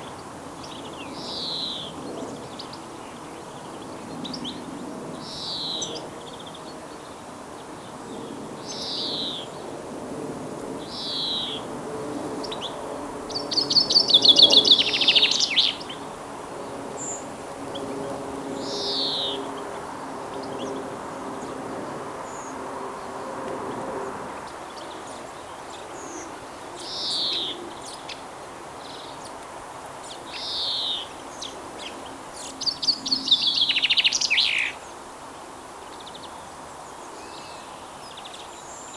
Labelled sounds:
Common Chaffinch (Fringilla coelebs)